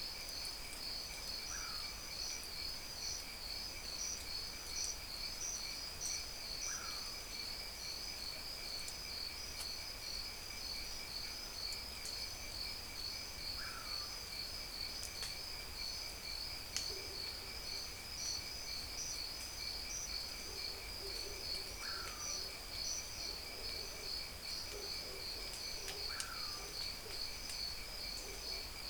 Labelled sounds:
Ocellated Poorwill (Nyctiphrynus ocellatus)
- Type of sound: song